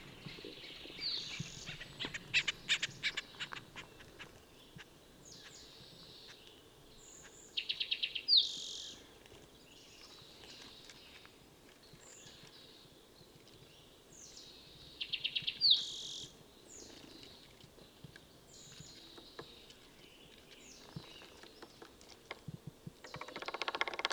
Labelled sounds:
Acorn Woodpecker (Melanerpes formicivorus)